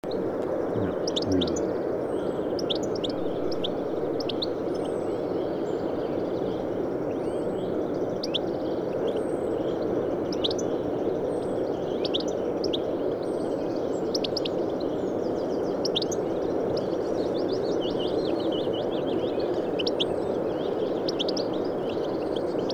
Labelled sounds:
European Goldfinch (Carduelis carduelis)
- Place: Duinveld, Lange Paal, Vlieland, Netherlands
- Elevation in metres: 0
- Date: 2012-04-30 7:35